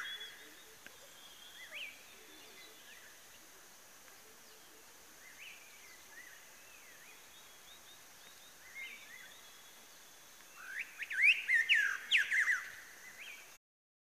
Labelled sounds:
Striated Laughingthrush (Grammatoptila striata)
- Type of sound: call